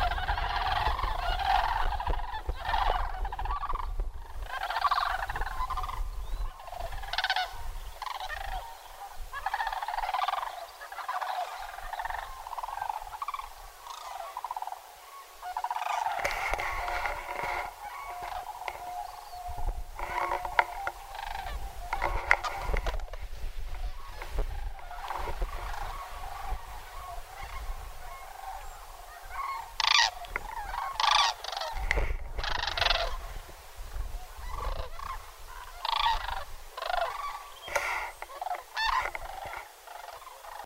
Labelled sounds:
Sandhill Crane (Antigone canadensis)
- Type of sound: call